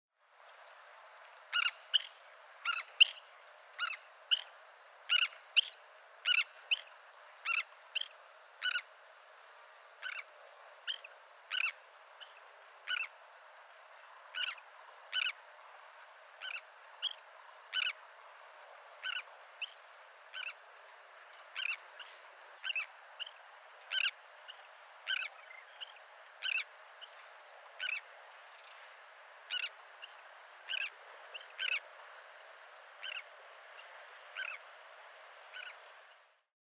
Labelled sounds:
Royal Tern (Thalasseus maximus)
- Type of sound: flight call
- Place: Biolab Road, Canaveral National Seashore, Brevard County, Florida, United States
- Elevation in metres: 0
- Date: 2013-09-15 08:09
- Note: In flight high in the air in direct path